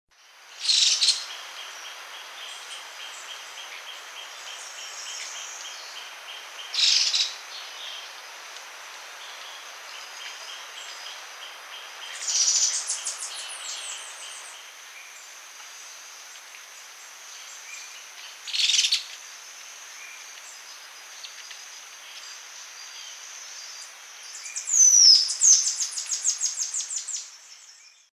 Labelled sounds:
Montane Woodcreeper (Lepidocolaptes lacrymiger)
- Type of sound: alarm call, song
- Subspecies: aequatorialis
- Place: Pichincha: Mindo area, Ecuador
- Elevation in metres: 1700